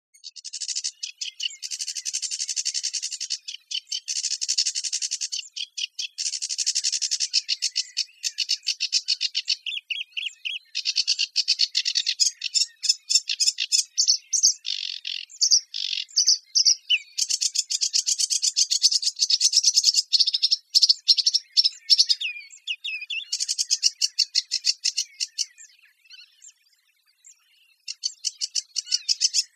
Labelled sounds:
Sedge Warbler (Acrocephalus schoenobaenus)
- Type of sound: song
- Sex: male
- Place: Laarne, East Flanders, Flemish Region, Belgium
- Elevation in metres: 10
- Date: 2007-05-27 15:00
- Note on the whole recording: Locatie: Kalkense Meersen, Molenmeers rietboorden